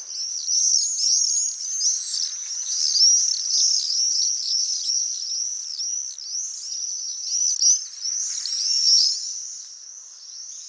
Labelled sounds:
Common Swift (Apus apus)
- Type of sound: flight call